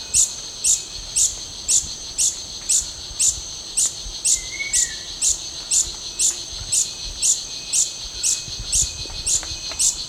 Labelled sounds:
Long-billed Hermit (Phaethornis longirostris)
- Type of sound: song